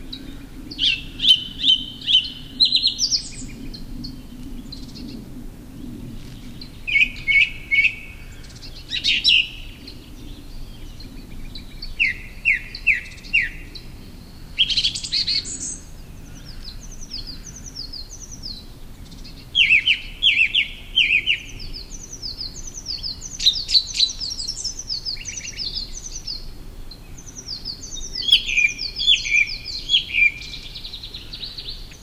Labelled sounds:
Song Thrush (Turdus philomelos)
- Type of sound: song
- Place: Biscarrosse, Landes, Aquitaine, France
- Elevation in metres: 20
- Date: 2015-04-20 10:30
- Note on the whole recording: Bird singing from tall tree above a canal between two lakes. Upright stance while singing